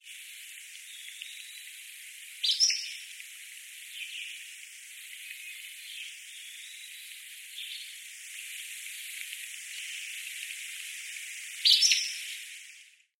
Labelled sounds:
Acadian Flycatcher (Empidonax virescens)
- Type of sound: song
- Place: Backus Woods, Port Rowan, Regional Municipality of Haldimand-Norfolk, Ontario, Canada
- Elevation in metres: 200